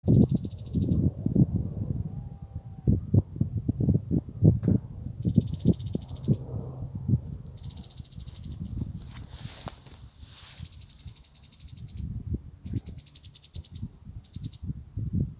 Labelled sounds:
Cetti's Warbler (Cettia cetti)
- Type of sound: call
- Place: Fano, Provincia di Pesaro e Urbino, Marche, Italy
- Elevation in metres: 0
- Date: 2020-10-10 13:00
- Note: In a group of bushes right in front of the sea. It could also be a migrant in stopover